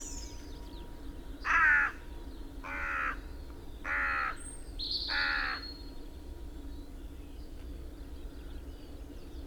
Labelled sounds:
Carrion Crow (Corvus corone)
- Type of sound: call
- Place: Ryedale District (near West Lutton), North Yorkshire, England, United Kingdom
- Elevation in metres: 90
- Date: 2017-05-23 07:50